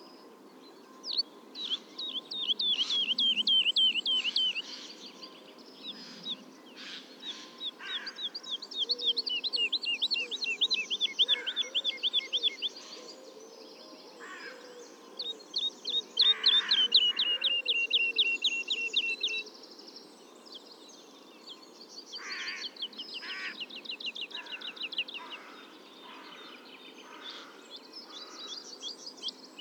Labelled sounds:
Woodlark (Lullula arborea)
- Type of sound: song